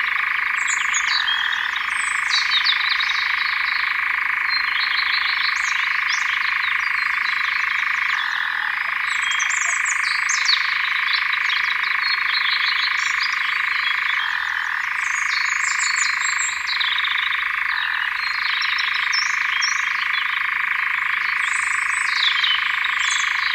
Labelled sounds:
European Nightjar (Caprimulgus europaeus)